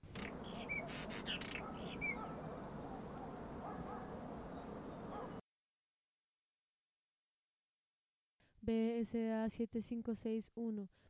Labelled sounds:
Apolinar's Wren (Cistothorus apolinari)
- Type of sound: song
- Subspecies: apolinari
- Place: Humedal de Tibanica, Bosa, Bogotá D.C., Colombia
- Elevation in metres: 2546
- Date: 2000-06-01